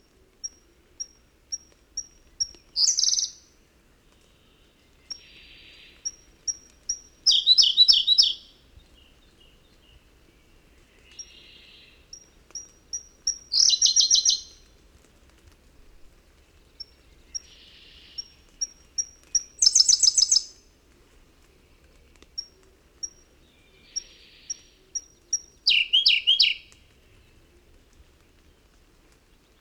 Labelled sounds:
Siberian Blue Robin (Larvivora cyane)
- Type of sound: song